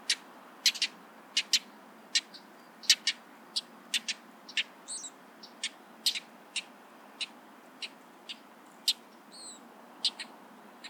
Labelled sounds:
Brewer's Blackbird (Euphagus cyanocephalus)
- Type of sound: call